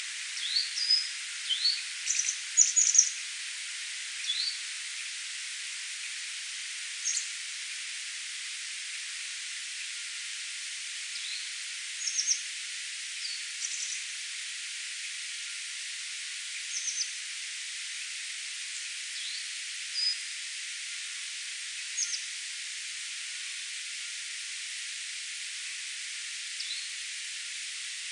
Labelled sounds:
Coal Tit (Periparus ater)
- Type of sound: call
- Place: Augsburg, Haunstetten-Ost, Siebentischwald, Germany
- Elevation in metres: 500
- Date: 2015-12-30 09:00
- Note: "contact call" - in mixed forest -- sound was trapped